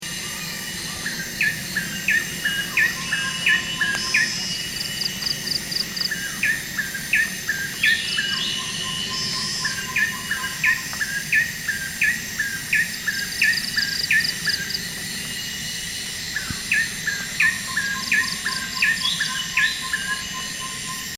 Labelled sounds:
Rufous-tailed Tailorbird (Orthotomus sericeus)
- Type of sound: song
- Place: Panti Bird Sanctuary, Johor, Malaysia
- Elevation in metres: 30
- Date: 2017-04-17 08:30
- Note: Bird calling from undergrowth